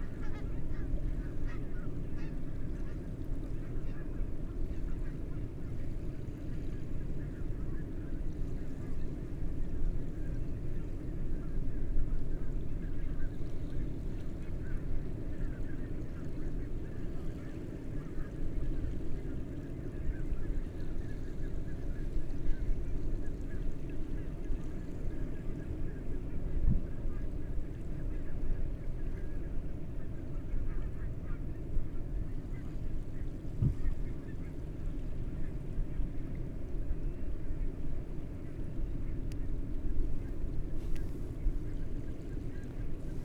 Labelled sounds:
Pink-footed Goose (Anser brachyrhynchus)